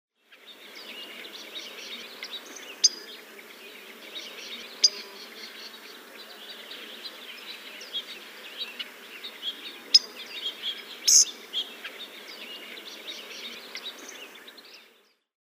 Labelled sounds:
Blue Grosbeak (Passerina caerulea)
- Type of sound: call
- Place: Rio Grande Village, Big Bend National Park, Brewster Co., Texas, United States
- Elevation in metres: 564
- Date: 2011-06-17 08:40
- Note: both chink and dzzzt calls